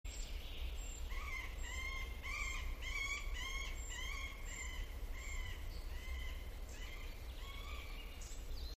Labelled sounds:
Middle Spotted Woodpecker (Dendrocoptes medius)
- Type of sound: call, song
- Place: Modrá, Uherské Hradiště District, Zlín Region, Czech Republic
- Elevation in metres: 280
- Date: 2022-03-17 07:39